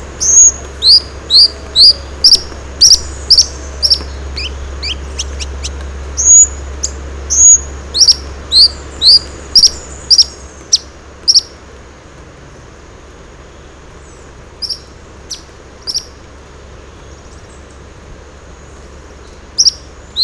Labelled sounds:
Scaly-breasted Hummingbird (Phaeochroa cuvierii)
- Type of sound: song